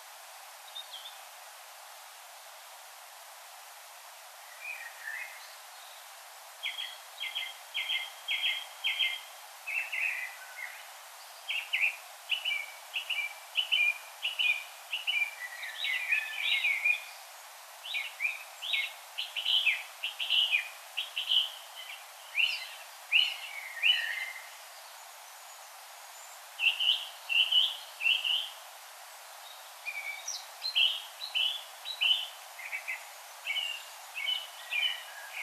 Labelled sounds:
Song Thrush (Turdus philomelos)
- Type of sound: song